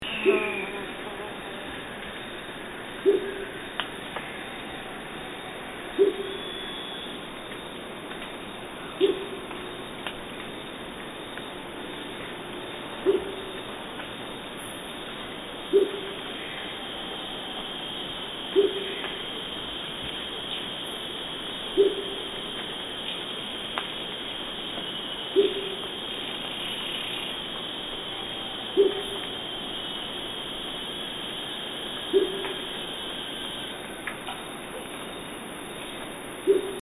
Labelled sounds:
Rufous Motmot (Baryphthengus martii)
- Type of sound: song
- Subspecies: martii
- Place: Yasuní Research Station, Parque Nacional Yasuní, Orellana, Ecuador
- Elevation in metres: 280
- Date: 2008-01-08 17:00